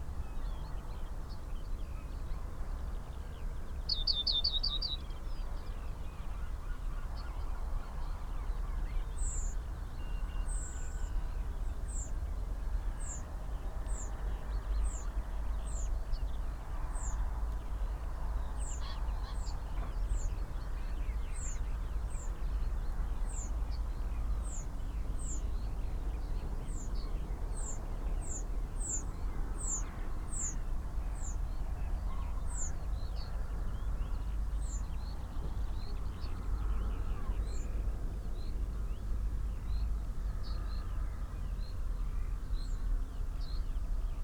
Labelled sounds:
Yellowhammer (Emberiza citrinella)